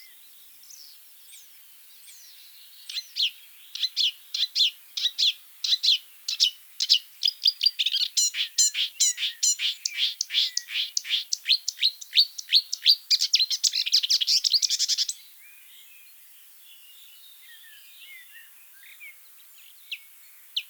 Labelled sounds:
Marsh Warbler (Acrocephalus palustris)
- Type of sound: song